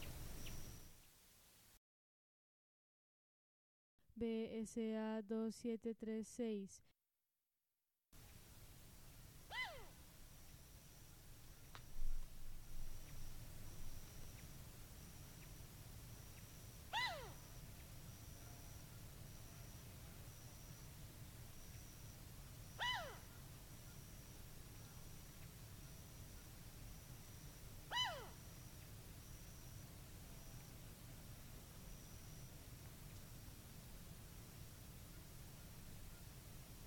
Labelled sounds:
Guianan Cock-of-the-rock (Rupicola rupicola)